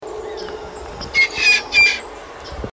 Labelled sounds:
Whistling Heron (Syrigma sibilatrix)
- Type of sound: call
- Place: Linhares, Linhares, Espírito Santo, Brazil
- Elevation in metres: 60
- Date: 2020-11-30 10:30